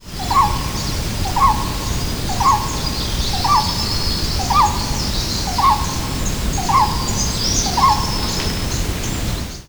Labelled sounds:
Golden-throated Barbet (Psilopogon franklinii)
- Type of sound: song
- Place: Ang Ka Summit Trail, Doi Inthanon National Park, Thailand
- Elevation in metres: 2600
- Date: 1991-03-19